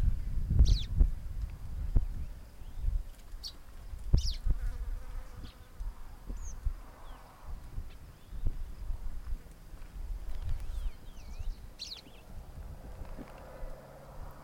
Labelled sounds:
Yemen Serin (Crithagra menachensis)